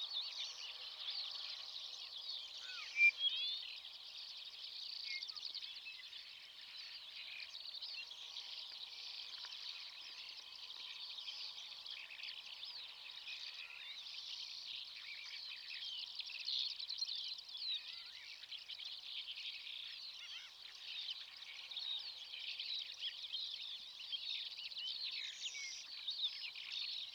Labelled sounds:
Dupont's Lark (Chersophilus duponti)
- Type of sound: song